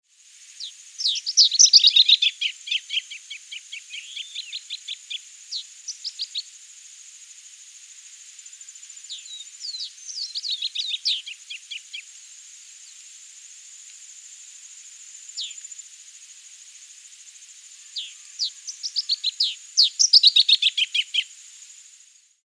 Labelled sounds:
Southern Yellowthroat (Geothlypis velata)
- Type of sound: song
- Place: Pista de Regatas, Montevideo, Uruguay
- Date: 2004-01-15